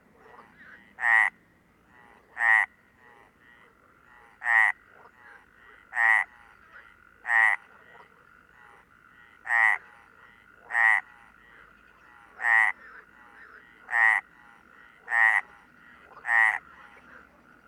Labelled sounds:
Mediterranean Tree Frog (Hyla meridionalis)
- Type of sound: advertisement call